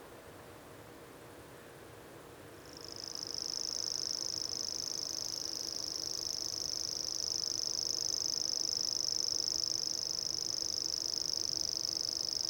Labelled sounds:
Common Grasshopper Warbler (Locustella naevia)
- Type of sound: song